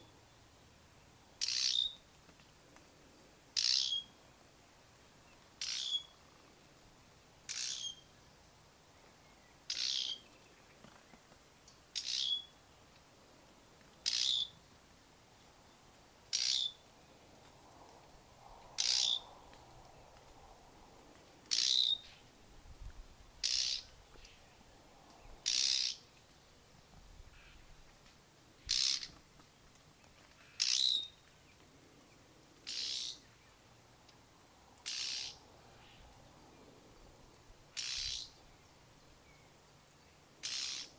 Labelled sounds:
Blyth's Reed Warbler (Acrocephalus dumetorum)
- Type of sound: alarm call